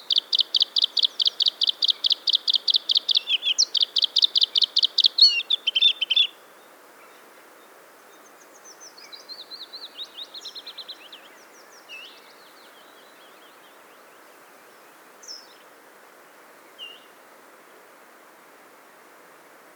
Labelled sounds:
Bluethroat (Luscinia svecica)
- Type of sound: song